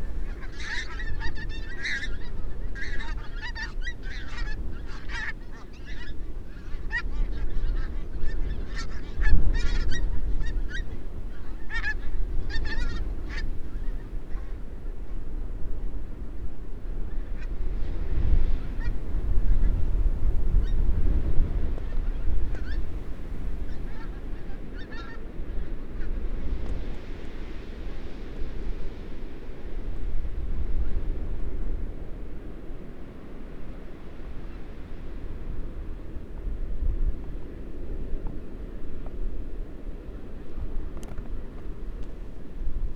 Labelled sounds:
Pink-footed Goose (Anser brachyrhynchus)
- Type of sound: flight call